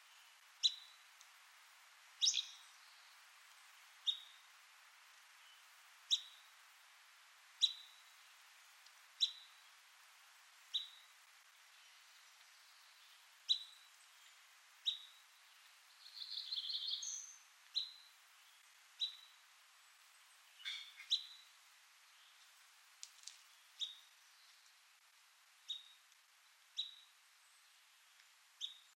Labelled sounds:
Hammond's Flycatcher (Empidonax hammondii)